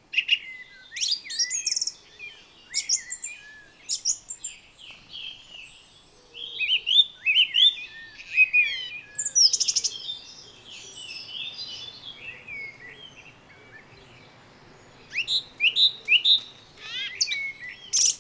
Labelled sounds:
Song Thrush (Turdus philomelos)
- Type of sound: song